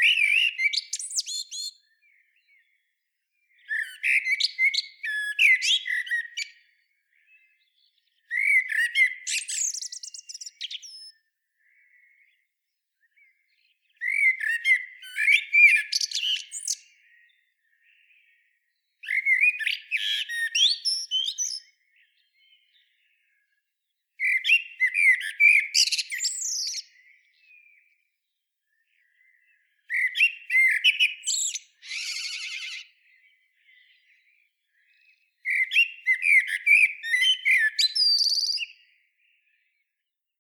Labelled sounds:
Common Blackbird (Turdus merula)
- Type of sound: song